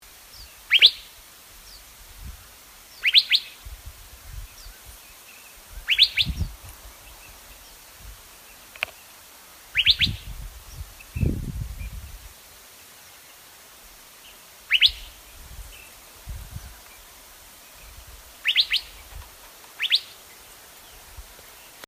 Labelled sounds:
Curve-billed Thrasher (Toxostoma curvirostre)
- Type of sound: call
- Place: Arizona (near Ajo), Pima County, Arizona, United States
- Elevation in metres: 550
- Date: 2017-03-18 09:00
- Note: Typical call from a ironwood/mesquite/palo verde thicket near a dry wash, about 40ft from me. Amplified and high pass filter with Audacity